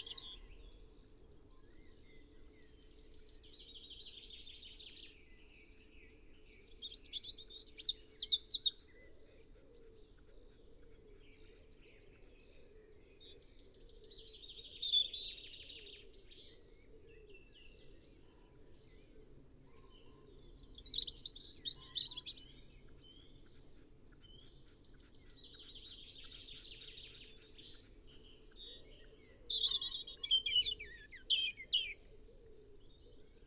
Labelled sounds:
European Robin (Erithacus rubecula)
- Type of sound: song